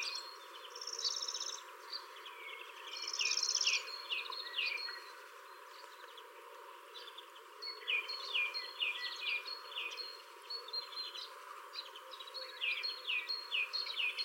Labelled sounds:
European Greenfinch (Chloris chloris)